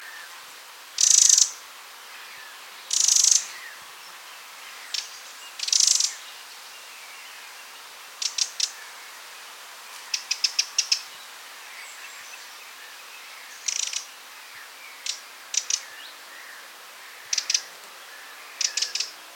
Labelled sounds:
Eurasian Wren (Troglodytes troglodytes)
- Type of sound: alarm call
- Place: Great Britain, Norfolk, England, United Kingdom
- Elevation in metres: 40
- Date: 2016-07-16 10:00